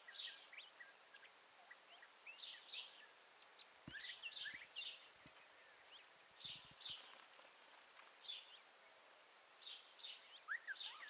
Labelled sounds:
Curve-billed Thrasher (Toxostoma curvirostre)
- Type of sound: song